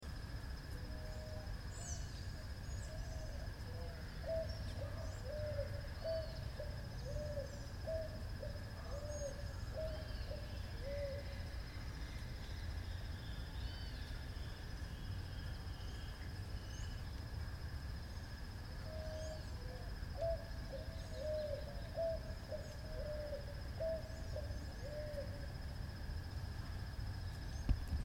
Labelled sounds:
Picazuro Pigeon (Patagioenas picazuro)
- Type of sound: song
- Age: adult
- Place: Colón, Departamento Colón, Entre Ríos, Argentina
- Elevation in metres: 10
- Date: 2020-04-28 15:30